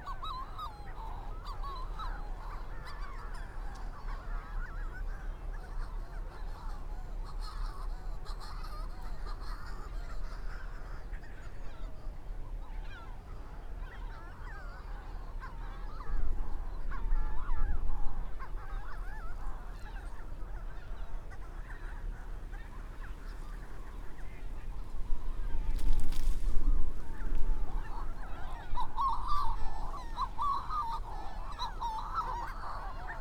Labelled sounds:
Manx Shearwater (Puffinus puffinus)
- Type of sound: call